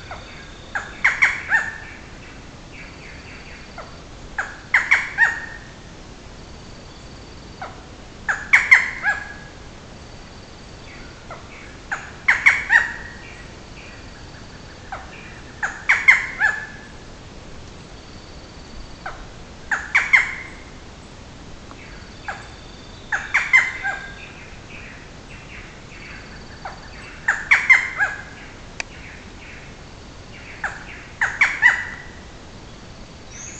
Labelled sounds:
Barred Forest Falcon (Micrastur ruficollis)
- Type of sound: call